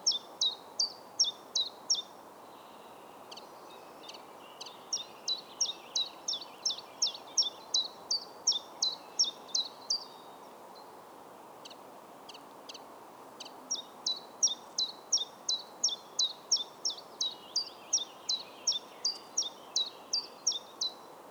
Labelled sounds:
Common Chiffchaff (Phylloscopus collybita)
- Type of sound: song